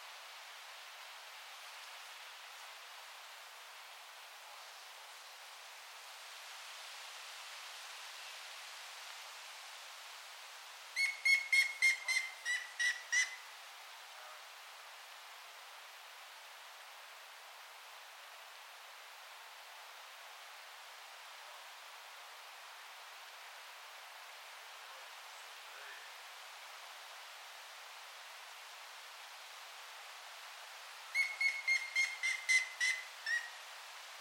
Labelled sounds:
Grey-headed Woodpecker (Picus canus)
- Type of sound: call